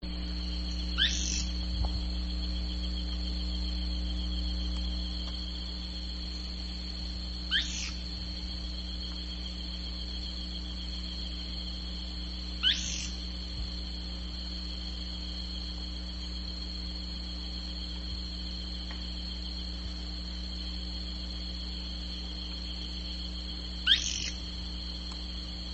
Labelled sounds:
Magdalena Tapaculo (Scytalopus rodriguezi)
- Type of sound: call, calls - maybe an alarm
- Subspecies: yariguiorum
- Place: RNA Reinita Cielo Azul, San Vicente de Chucuri, Santander, Colombia
- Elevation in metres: 1900
- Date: 2007-05-05 10:30